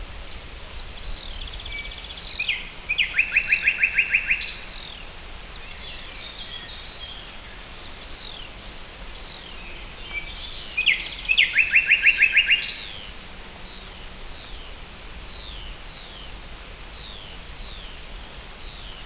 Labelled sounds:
Thrush Nightingale (Luscinia luscinia)
- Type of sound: song
- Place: Uckermark (near Zichow), Brandenburg, Germany
- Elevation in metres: 10
- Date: 2016-05-27 16:00
- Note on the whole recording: am Waldrand mit Blätterrauschen im leichten Wind, kein Filter